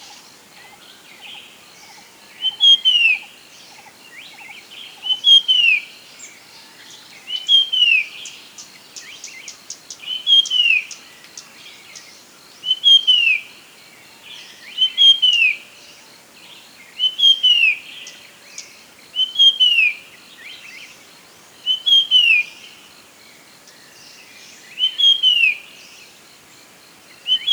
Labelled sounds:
Puff-throated Babbler (Pellorneum ruficeps)
- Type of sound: song
- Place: Khao Yai National Park, Thailand
- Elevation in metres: 750
- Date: 1983-03-04 07:50
- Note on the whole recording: One in undergrowth at forest edge near Park HQ